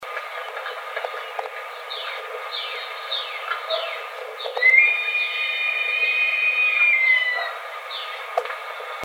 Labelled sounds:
Great Black Hawk (Buteogallus urubitinga)
- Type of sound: call
- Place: Albania (Guajira), Colombia
- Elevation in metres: 400
- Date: 2005-07-12 08:00